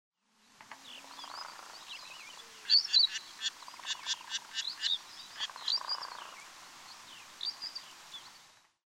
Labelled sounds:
Desert Cisticola (Cisticola aridulus)
- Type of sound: call
- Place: Minyanya plain, North-western province, Zambia
- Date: 2019-09-25 05:45